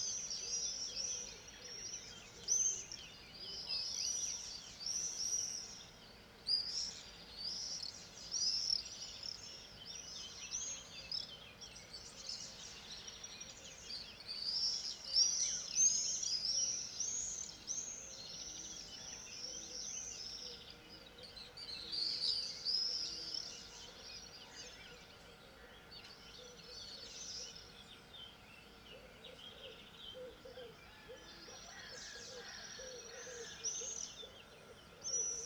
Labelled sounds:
Common Swift (Apus apus)
- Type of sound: flight call